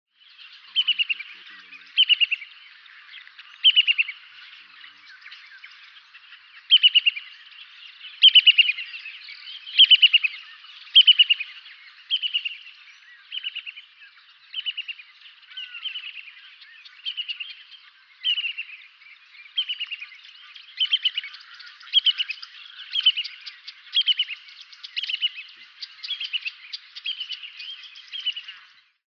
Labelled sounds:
Brown-hooded Kingfisher (Halcyon albiventris)